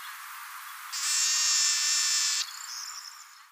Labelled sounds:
Trumpeter Finch (Bucanetes githagineus)
- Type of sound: song
- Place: Cabo de Gata, Almería, Andalucía, Spain
- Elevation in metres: 50
- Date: 2017-04-05 14:00